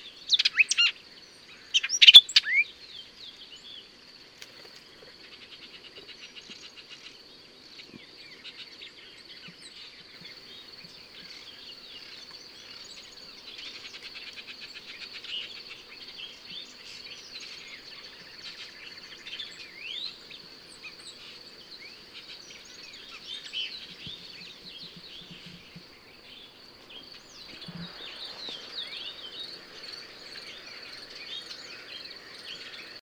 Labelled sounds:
Hooded Oriole (Icterus cucullatus)
- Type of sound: dawn song